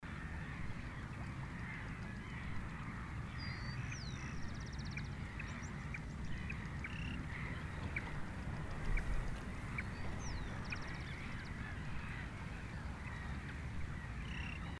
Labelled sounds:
Silvery Grebe (Podiceps occipitalis)
- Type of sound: call
- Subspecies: occipitalis
- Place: Lagunas Sanitarias de General Pico, Maraco, La Pampa, Argentina
- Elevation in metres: 120
- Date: 2011-11-09 16:55